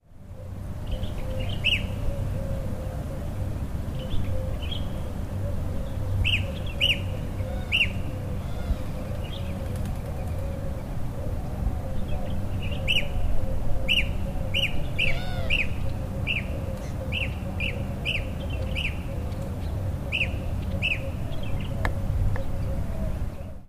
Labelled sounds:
Blue-cheeked Bee-eater (Merops persicus)
- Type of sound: call
- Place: Mushreef Palace Gardens, United Arab Emirates
- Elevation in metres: 10
- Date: 2014-09-05 10:00
- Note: Two migrant juveniles perched in tall trees and calling in an urban park; same birds as XC194313